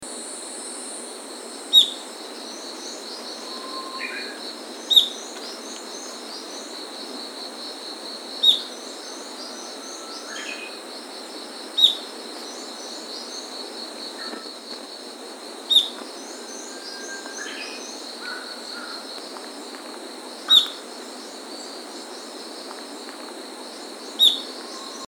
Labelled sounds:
Brown-eared Bulbul (Hypsipetes amaurotis)
- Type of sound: call
- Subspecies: pryeri
- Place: Oku area, Kunigami, Okinawa Prefecture, Japan
- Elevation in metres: 190
- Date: 2013-06-14 08:43